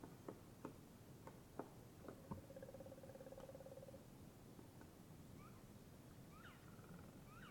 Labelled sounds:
Black Woodpecker (Dryocopus martius)
- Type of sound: call, drumming
- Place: Stolowe Mts. NP, Radków, kłodzki, Województwo dolnośląskie, Poland
- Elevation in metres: 700
- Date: 2022-03-02 6:45
- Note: silent drumming in the nest hole